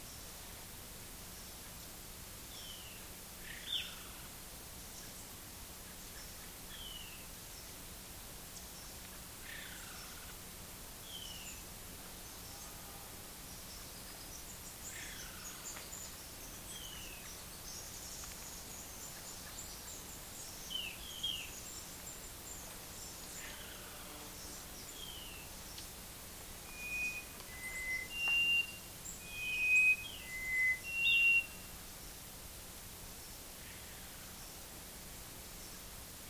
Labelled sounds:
Chestnut-breasted Wren (Cyphorhinus thoracicus)
- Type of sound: song